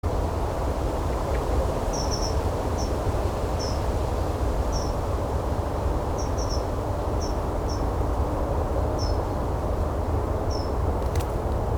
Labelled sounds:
Dunnock (Prunella modularis)
- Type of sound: call
- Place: Cheboksary, gorod Cheboksary, Республика Чувашская - Чувашия, Russian Federation
- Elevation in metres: 190
- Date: 2016-09-23 10:30